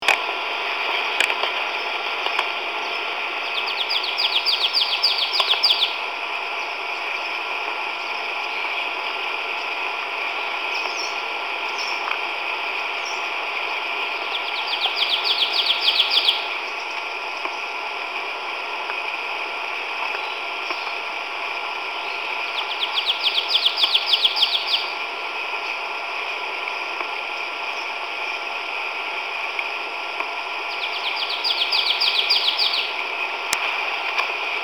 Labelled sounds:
Hume's Treecreeper (Certhia manipurensis)
- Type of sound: call
- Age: adult
- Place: Kanpetlet, Mindat, Chin State, Myanmar
- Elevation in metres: 2500
- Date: 2017-01-24 09:30